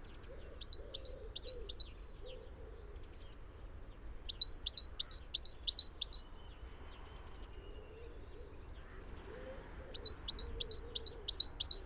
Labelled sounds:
Great Tit (Parus major)
- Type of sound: call